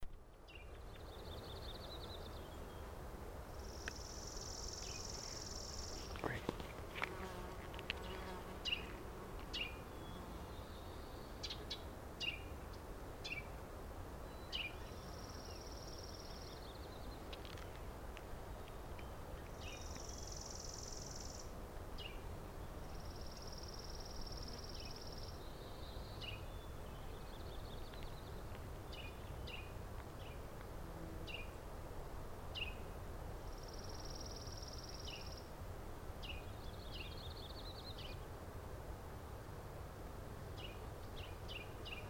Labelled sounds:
Ruby-crowned Kinglet (Corthylio calendula)
- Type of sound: call
- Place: Piegan Pass GNP, Glacier County, Montana, United States
- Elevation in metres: 2300
- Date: 2015-07-02 17:35